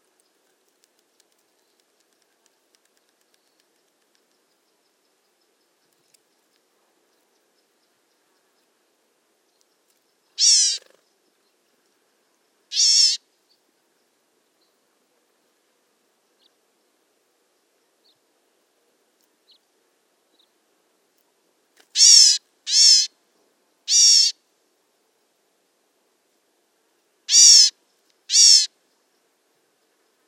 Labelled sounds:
Black-capped Gnatcatcher (Polioptila nigriceps)
- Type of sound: call